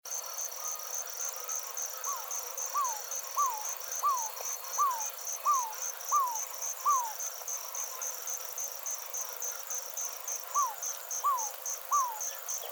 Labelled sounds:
Long-tailed Ground Dove (Uropelia campestris)
- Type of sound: song
- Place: S Pocone on Transpantaneira, Mato Grosso, Brazil
- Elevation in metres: 115
- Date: 2011-02-21 08:15